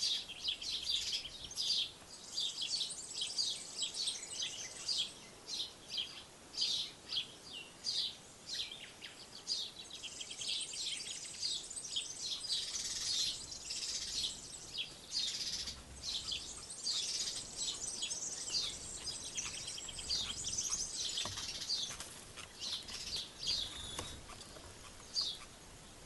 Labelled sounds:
House Sparrow (Passer domesticus)